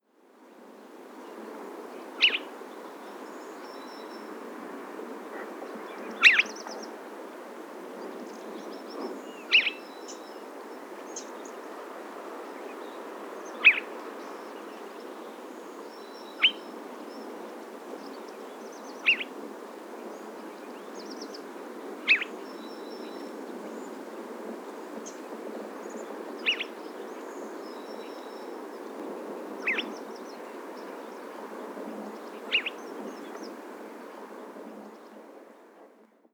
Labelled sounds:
California Thrasher (Toxostoma redivivum)
- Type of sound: call
- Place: Oso Flaco Lake, Nipomo, California, United States
- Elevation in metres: 0
- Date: 2020-08-25 09:14